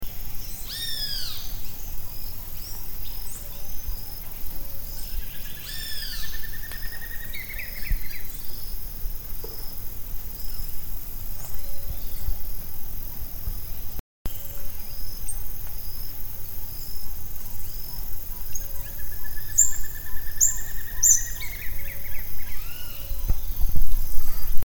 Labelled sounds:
Greyish Mourner (Rhytipterna simplex)
- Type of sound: song
- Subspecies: frederici
- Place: Wayabo, French Guiana
- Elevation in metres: 0
- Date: 2013-07-25 07:30
- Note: Singing on the border of a remnant of logged secondary forest in a newly deforested agricultural area. Two bursts of song at one minute interval, marked by a silence